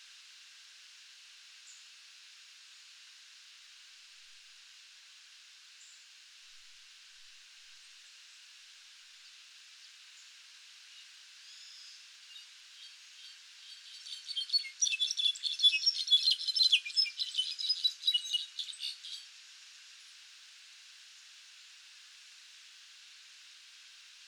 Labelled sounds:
Brown-backed Solitaire (Myadestes occidentalis)
- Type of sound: song